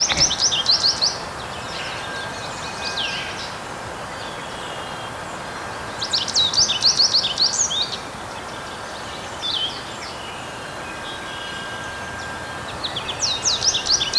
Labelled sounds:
American Goldfinch (Spinus tristis)
- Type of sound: song
- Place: Hawk Rise Sanctuary (near Linden), Union County, New Jersey, United States
- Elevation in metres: 0
- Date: 2020-04-24 07:00